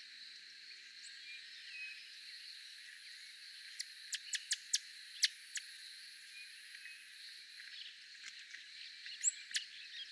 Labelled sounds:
Stripe-headed Sparrow (Peucaea ruficauda)
- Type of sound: call